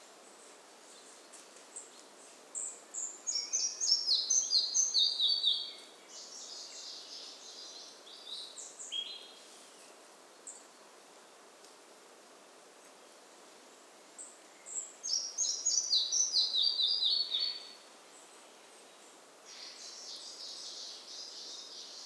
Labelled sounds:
Red-breasted Flycatcher (Ficedula parva)
- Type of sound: song